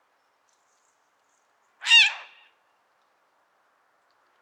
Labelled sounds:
Long-eared Owl (Asio otus)
- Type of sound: alarm call, flight call
- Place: Obernai, Bas-Rhin, Grand Est, France
- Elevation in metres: 170
- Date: 2021-05-23 22:00